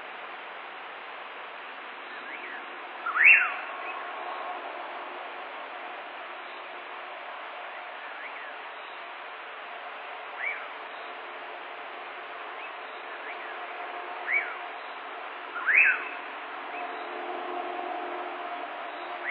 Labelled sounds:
Pauraque (Nyctidromus albicollis)
- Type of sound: song